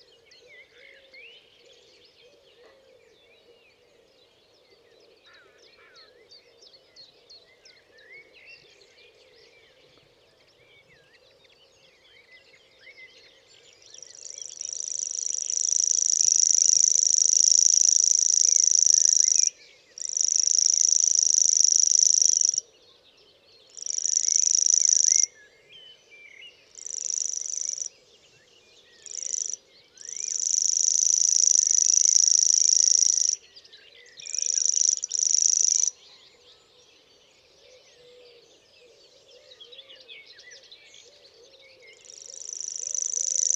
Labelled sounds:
Common Grasshopper Warbler (Locustella naevia)
- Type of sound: song